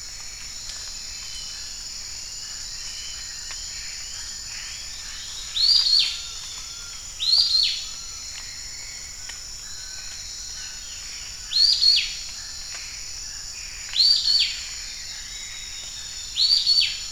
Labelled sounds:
Dot-backed Antbird (Hylophylax punctulatus)